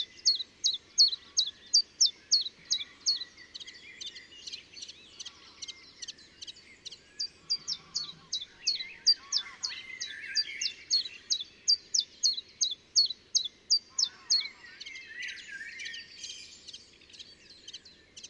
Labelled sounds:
Common Chiffchaff (Phylloscopus collybita)
- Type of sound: song
- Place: Wageningen, Wageningen, Gelderland, Netherlands
- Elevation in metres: 10
- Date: 2016-06-19 05:00
- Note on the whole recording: Chiff-chaff with irregular rhythm. Between strophes, other types of call (2-3 rapidly-repeated elements)